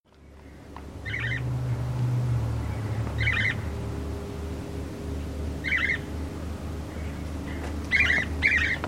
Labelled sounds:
Grey Hypocolius (Hypocolius ampelinus)
- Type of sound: call
- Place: Mudayy, Dhofar Governorate, Oman
- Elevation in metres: 550
- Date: 2016-11-12 07:00
- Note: Contact call of a female/1st year bird in a flock of 5